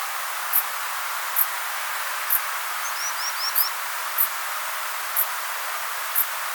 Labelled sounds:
Common Sandpiper (Actitis hypoleucos)
- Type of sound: nocturnal flight call
- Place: Ipswich, Suffolk, England, United Kingdom
- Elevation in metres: 10
- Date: 2020-08-10 22:30